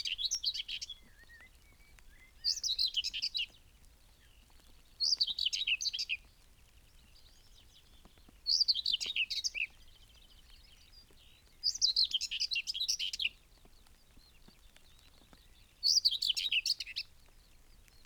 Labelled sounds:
Common Whitethroat (Curruca communis)
- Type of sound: song